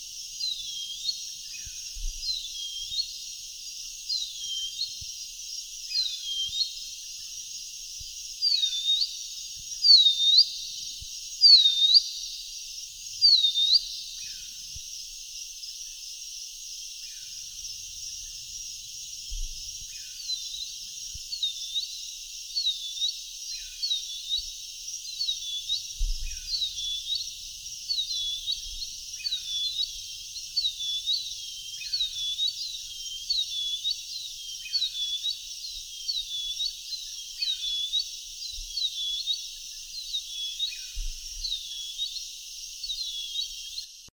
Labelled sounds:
Band-winged Nightjar (Systellura longirostris)
- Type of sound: song